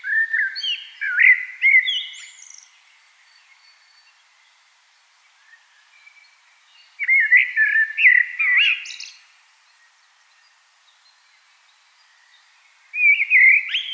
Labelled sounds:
Common Blackbird (Turdus merula)
- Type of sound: song